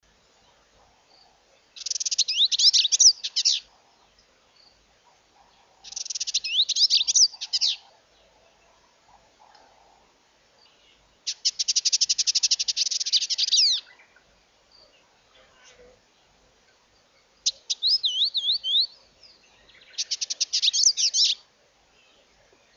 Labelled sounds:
Village Indigobird (Vidua chalybeata)
- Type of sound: song
- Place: South Luangwa National Park Home, Zambia
- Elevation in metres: 510
- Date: 2006-02-02 10:00